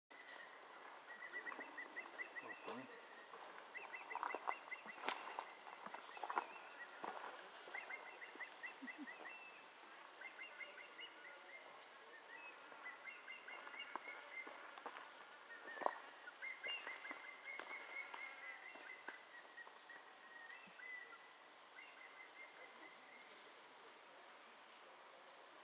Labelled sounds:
Mountain Hawk-Eagle (Nisaetus nipalensis)
- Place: Dasyueshan IBA--Dasyueshan 210 Forest-Road, Taiwan
- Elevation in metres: 2100
- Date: 2020-01-02 16:10
- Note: Tascam DR100 MKIII with internal microphone Heard the bird sing or call first in the forest, but can't figure out what it was. Saw the bird singing/calling when we left the forest. Hard to judge if it's the song or call. High Pass Filter: 700Hz Normalize to -3dB